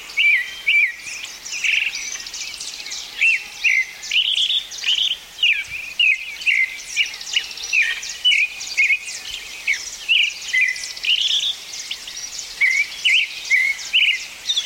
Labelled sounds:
Creamy-bellied Thrush (Turdus amaurochalinus)
- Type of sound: song